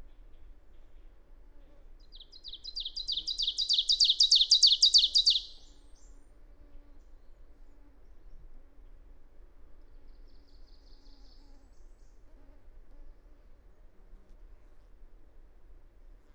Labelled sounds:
Ovenbird (Seiurus aurocapilla)
- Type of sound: song